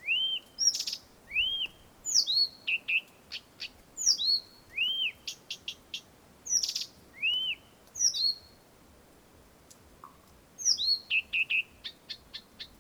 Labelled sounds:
Blyth's Reed Warbler (Acrocephalus dumetorum)
- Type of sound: song